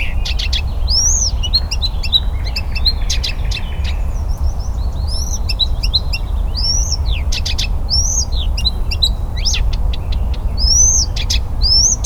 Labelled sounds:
Blyth's Reed Warbler (Acrocephalus dumetorum)
- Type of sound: song